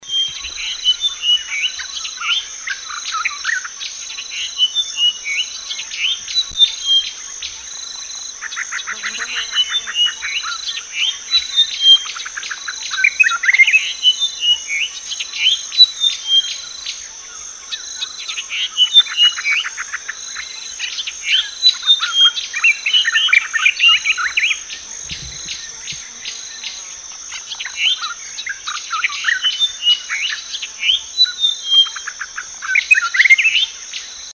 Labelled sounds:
Brown-throated Wattle-eye (Platysteira cyanea)
- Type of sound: song
- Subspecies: cyanea
- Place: Road from Nyasoso to Tombel, Cameroon
- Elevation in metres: 1200
- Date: 2012-04-01
- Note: A pair of close birds singing while moving through open woods and farmland